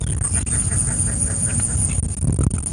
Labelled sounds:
Roseate Spoonbill (Platalea ajaja)
- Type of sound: call
- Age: juvenile
- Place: 1 (near Elm Grove), Bossier Parish, Louisiana, United States
- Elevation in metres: 40
- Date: 2016-06-25 07:35